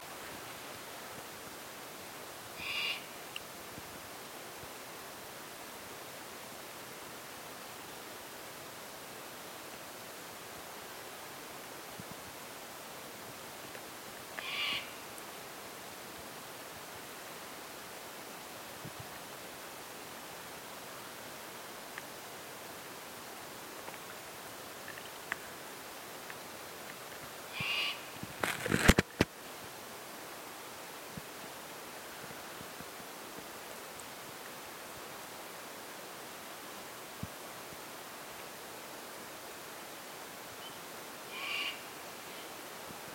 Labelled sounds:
Great Horned Owl (Bubo virginianus)
- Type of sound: call
- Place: Algoma, Unorganized, North Part, Algoma District, Ontario, Canada
- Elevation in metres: 240
- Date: 2016-10-04 22:00
- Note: Originally I had this as juvenile Great Horned Owl...but i am less sure now since discovering Barred Owl sounds quite similar